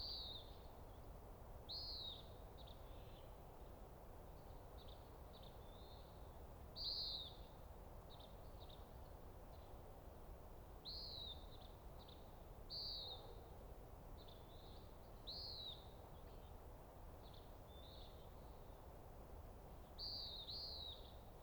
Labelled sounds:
Western Wood Pewee (Contopus sordidulus)
- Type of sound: call